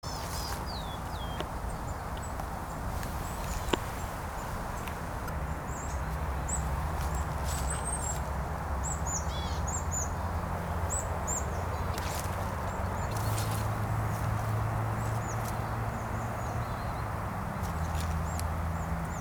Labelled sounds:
Willow Tit (Poecile montanus)
- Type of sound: flight call
- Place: Cheboksary, gorod Cheboksary, Республика Чувашская - Чувашия, Russian Federation
- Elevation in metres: 190
- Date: 2013-10-18 13:00